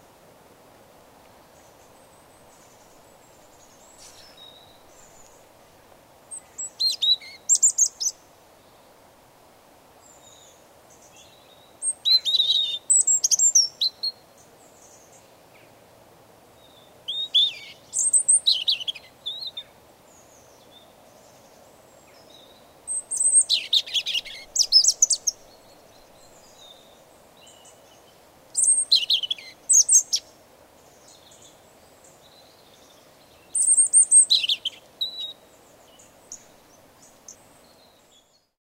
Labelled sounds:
European Robin (Erithacus rubecula)
- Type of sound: song